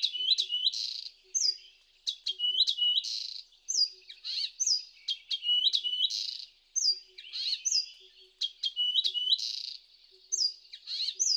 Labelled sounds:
Blyth's Reed Warbler (Acrocephalus dumetorum)
- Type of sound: song